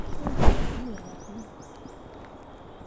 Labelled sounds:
Marble-faced Bristle Tyrant (Pogonotriccus ophthalmicus)
- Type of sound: song
- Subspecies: ophthalmicus
- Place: SFF Otun-Quimbaya, Risaralda, Colombia
- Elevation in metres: 1900
- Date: 2018-03-30 07:16